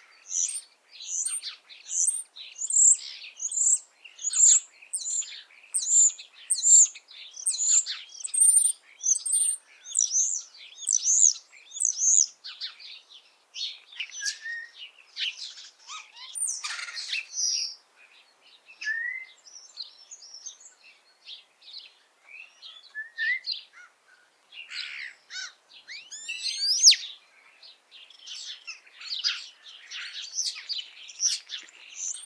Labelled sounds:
Common Starling (Sturnus vulgaris)